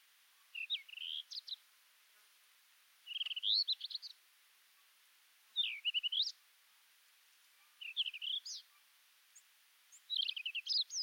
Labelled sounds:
Rufous-tailed Scrub Robin (Cercotrichas galactotes)
- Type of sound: song